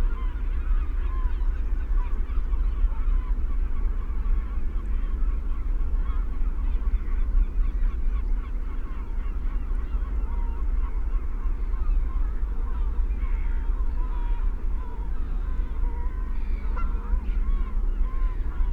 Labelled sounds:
Canada Goose (Branta canadensis)
- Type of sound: call